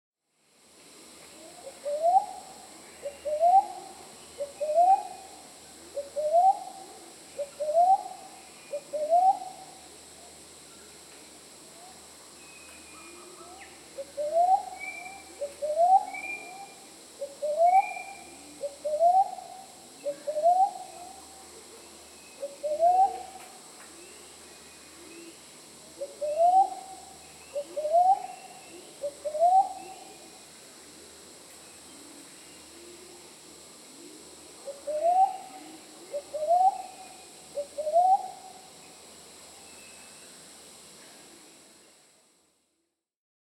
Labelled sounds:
Brown Cuckoo-Dove (Macropygia phasianella)
- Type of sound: song
- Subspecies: robinsoni
- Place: Wooroonooran, Tablelands Regional, Queensland, Australia
- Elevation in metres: 700
- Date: 2020-01-18 07:30